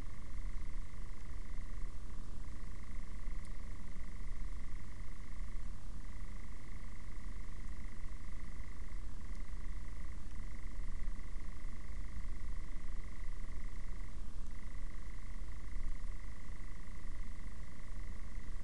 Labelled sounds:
European Nightjar (Caprimulgus europaeus)
- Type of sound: song